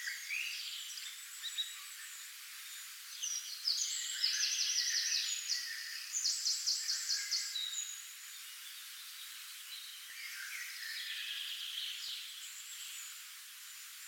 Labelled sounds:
Eurasian Wren (Troglodytes troglodytes)
- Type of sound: song